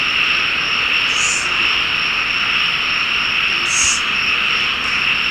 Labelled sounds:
Collared Scops Owl (Otus lettia)
- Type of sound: begging call, call
- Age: juvenile
- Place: Yongchang Elementary School, Taiwan
- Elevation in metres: 240
- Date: 2021-05-06 21:00